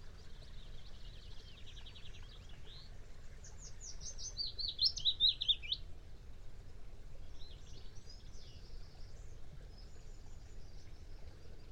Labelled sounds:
Willow Warbler (Phylloscopus trochilus)
- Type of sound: song